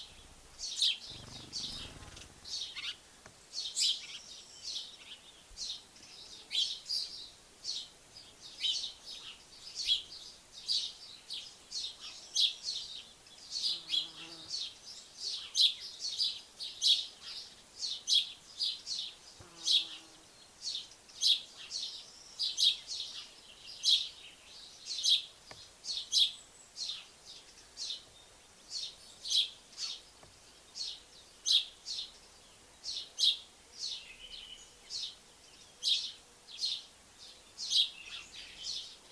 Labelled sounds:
House Sparrow (Passer domesticus)